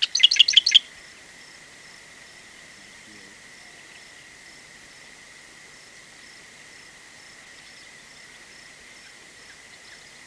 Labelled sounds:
Striated Grassbird (Megalurus palustris)
- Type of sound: song